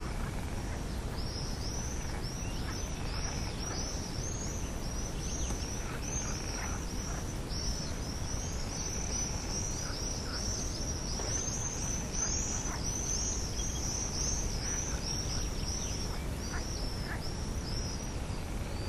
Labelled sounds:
Common Swift (Apus apus)
- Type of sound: call
- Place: Orava water reservoir, Trstená, Tvrdošín District, Žilina Region, Slovakia
- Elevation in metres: 600
- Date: 2021-07-03 21:00